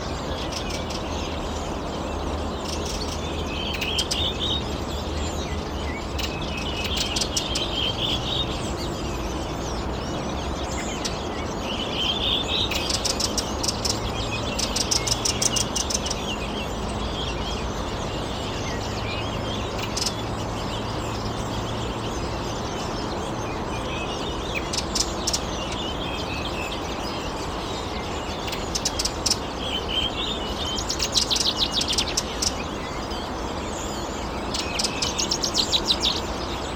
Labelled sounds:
Redwing (Turdus iliacus)
- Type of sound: alarm call